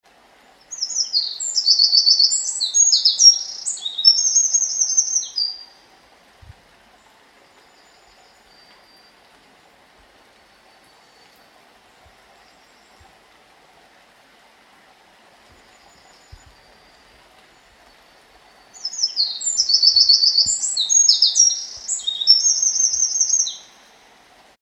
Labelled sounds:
Eurasian Wren (Troglodytes troglodytes)
- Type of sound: song
- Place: Gmina Olszanica, leski, Województwo podkarpackie, Poland
- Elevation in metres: 400
- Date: 2016-07-15 04:00